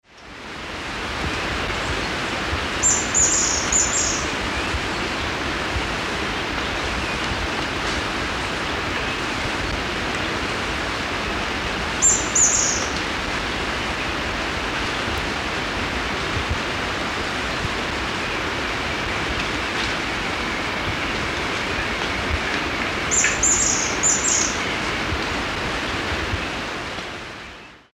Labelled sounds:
Black-capped Tyrannulet (Phyllomyias nigrocapillus)
- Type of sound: song
- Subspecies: nigrocapillus
- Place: Azuay: Cañayacu 7 km NNE Chaucha, Ecuador
- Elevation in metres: 3100
- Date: 1995-02-09 06:50